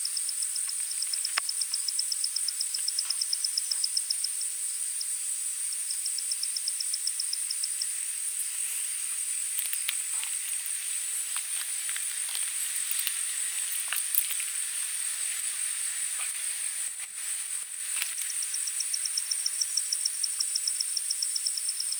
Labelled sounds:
Standard-winged Nightjar (Caprimulgus longipennis)
- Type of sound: call
- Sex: male
- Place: West Gonja, Northern Region, Ghana
- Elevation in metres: 240
- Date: 2018-05-01 19:30
- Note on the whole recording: Early evening at abandoned Mole NP airstrip. Single male calling, about 15 meters away on the ground. One female flew by while male is displaying on the ground with 50 cm elongated primaries displayed parallel to the bird. A Long-tailed Nightjar and Greyish Eagle Owl are on the ground within 100 meters but calls are not heard on this recording